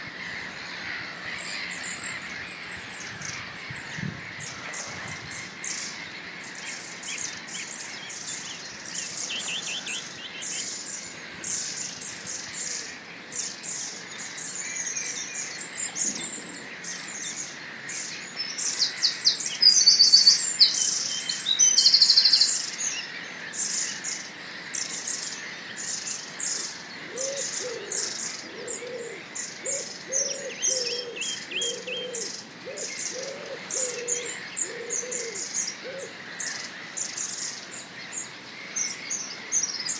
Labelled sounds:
Long-tailed Tit (Aegithalos caudatus)
- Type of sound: alarm call
- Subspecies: rosaceus
- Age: adult, juvenile
- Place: Carsington Water, Derbyshire, England, United Kingdom
- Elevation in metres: 220
- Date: 2022-06-13 06:30
- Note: Birds responding to the presence of a Eurasian Jay (Garrulus glandarius)